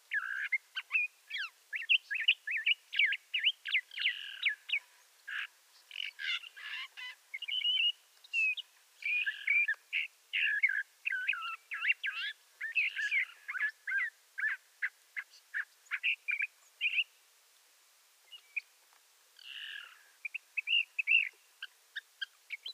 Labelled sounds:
Northern Mockingbird (Mimus polyglottos)
- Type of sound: song